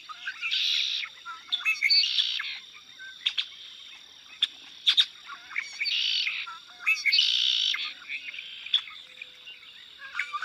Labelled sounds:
Red-winged Blackbird (Agelaius phoeniceus)